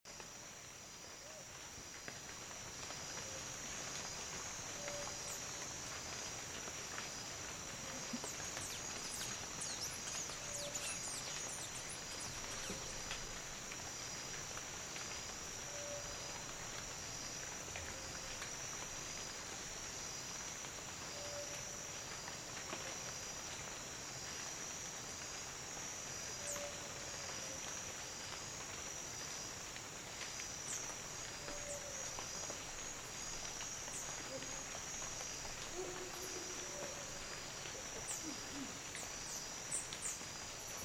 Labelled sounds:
Blue Dacnis (Dacnis cayana)
- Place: PNN Chiribiquete, río Mesay Puerto abeja, Colombia
- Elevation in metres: 350
- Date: 1999-01-06